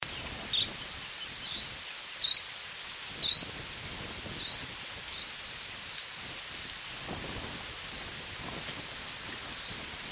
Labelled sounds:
Least Sandpiper (Calidris minutilla)
- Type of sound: flight call
- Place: Island Beach State Park, New Jersey, United States
- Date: 2015-08-29 14:35
- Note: First call is possibly not Least